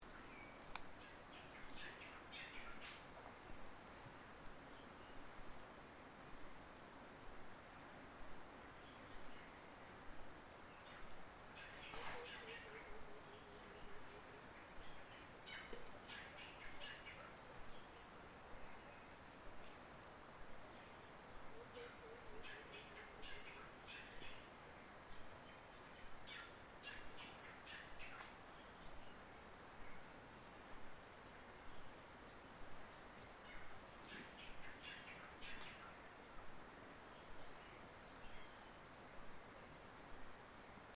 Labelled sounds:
Yellow-throated Leaflove (Atimastillas flavicollis)
- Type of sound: call, song
- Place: Mbam et Djerem National Park, island near second camp, riparian vegetation., Cameroon
- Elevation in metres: 750
- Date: 2019-03-05 17:30